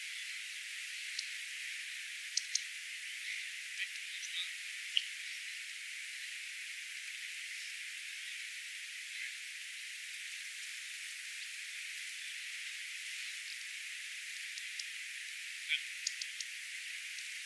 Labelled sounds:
Corn Bunting (Emberiza calandra)
- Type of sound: flight call
- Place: Ölands södra udde, Sweden
- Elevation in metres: 0
- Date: 2023-05-10 06:00
- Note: Edited recording